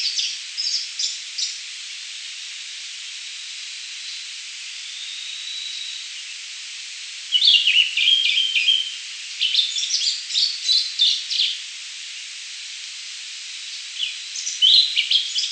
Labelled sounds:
Yellow-legged Thrush (Turdus flavipes)
- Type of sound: song
- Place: Estrada da Graciosa, Serra da Graciosa, Marumbi, Parana, Brazil